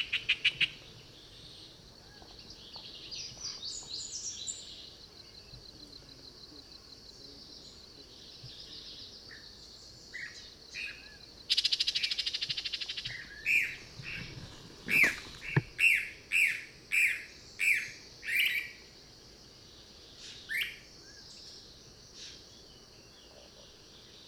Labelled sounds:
Yellow-breasted Chat (Icteria virens)